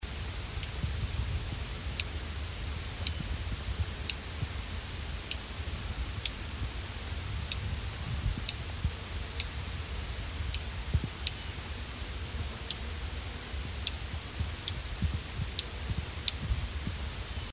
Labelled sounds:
Dark-eyed Junco (Junco hyemalis)
- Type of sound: call
- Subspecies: shufeldti
- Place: Washington: Mt Rainier NP: Sunrise: Frozen Lake, United States
- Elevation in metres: 2000
- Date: 2018-08-19 07:30